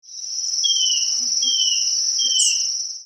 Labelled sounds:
Yellow-browed Woodpecker (Piculus aurulentus)
- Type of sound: call
- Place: Campo Belo do Sul - Santa Catarina State, Brazil
- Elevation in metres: 1017
- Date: 2012-02-07 08:55